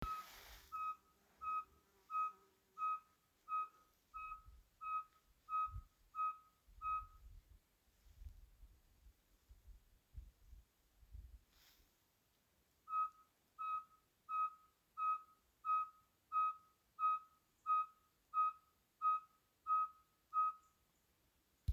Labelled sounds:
Yungas Pygmy Owl (Glaucidium bolivianum)
- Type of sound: song
- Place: Santuario Nacional de Ampay, Tamburco - Abancay, Apurímac, Peru
- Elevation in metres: 3200
- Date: 2021-07-03 10:50
- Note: Song recorded inside the Podocarpus forest